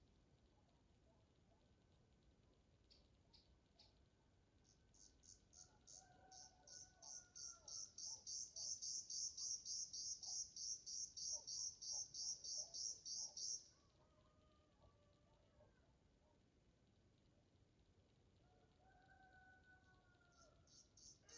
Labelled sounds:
Cyprus Wheatear (Oenanthe cypriaca)
- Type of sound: song